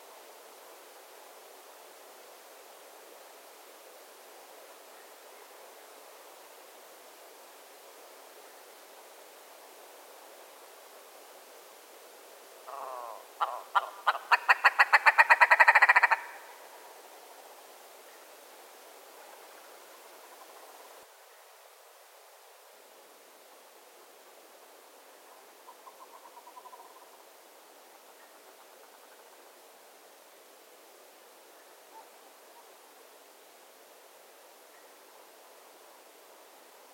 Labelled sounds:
Willow Ptarmigan (Lagopus lagopus)
- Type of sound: song